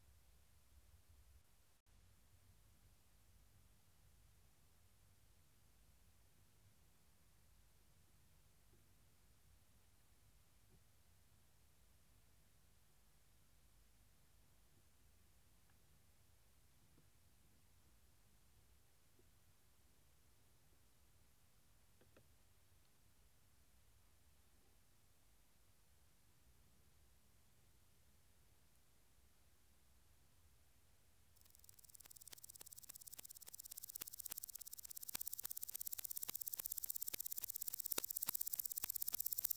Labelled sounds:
Woodland Grasshopper (Omocestus rufipes)
- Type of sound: calling song